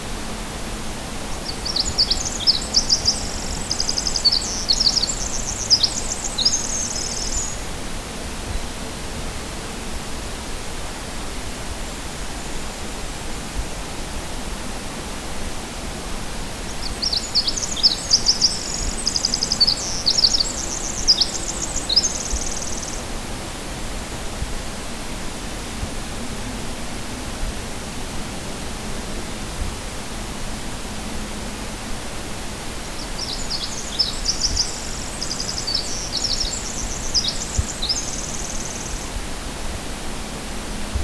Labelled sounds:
Pacific Wren (Troglodytes pacificus)
- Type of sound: song
- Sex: male
- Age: adult
- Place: Sierra Nevada (near Emigrant Gap), Placer County, California, United States
- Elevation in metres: 1500
- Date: 2021-06-25 08:30
- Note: Singing from light brush adjacent to a small flowing stream. Assumed to be a male. Recording amplified and run through a high-pass filter (350hz)